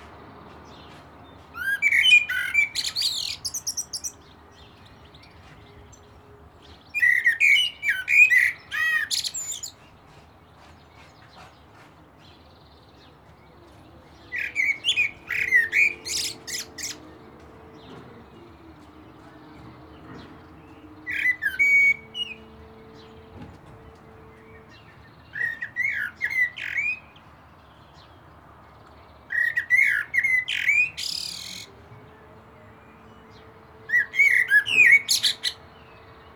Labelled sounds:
Common Blackbird (Turdus merula)
- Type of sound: song